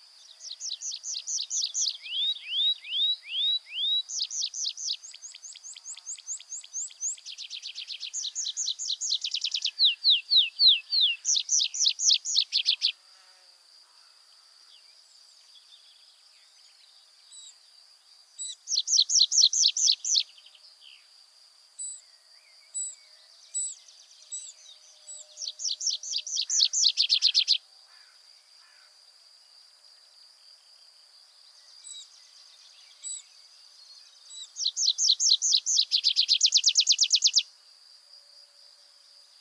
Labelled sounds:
Tree Pipit (Anthus trivialis)
- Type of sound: flight song, song
- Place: miliitary exercise place, near Unterdießen, Landsberg/Lech, Oberbayern, Bayern, Germany
- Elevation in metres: 630
- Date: 2018-05-30 08:23
- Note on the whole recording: This bird sings mostly on and from the top of one tree, flying frome time to time upwards and while flying back to its start position sings its variable very fine long flying passages. Phrases with more than 20 notes (Silben). In this military zone, where last years even Woodlarks have bred, at least 6 Tree pipits sang at this morning. Same bird as in XC418870. Recording not shorted. In the background field crickets. At the beginning there is inbetween a little high pitched call which I cannot identify